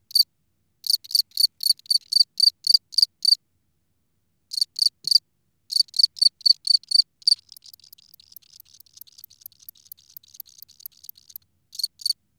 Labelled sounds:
Field Cricket (Gryllus campestris)
- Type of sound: courtship song